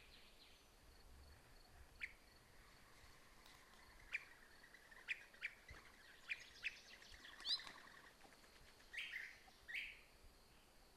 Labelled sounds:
Brown-crested Flycatcher (Myiarchus tyrannulus)
- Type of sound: call